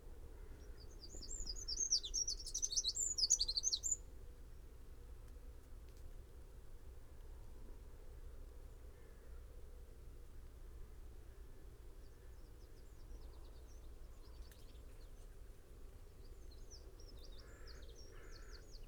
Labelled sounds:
Eurasian Wren (Troglodytes troglodytes)
- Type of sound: song, subsong
- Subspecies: troglodytes
- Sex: male
- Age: adult
- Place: Ryedale District (near Helperthorpe), North Yorkshire, England, United Kingdom
- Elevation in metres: 80
- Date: 2020-09-07 07:11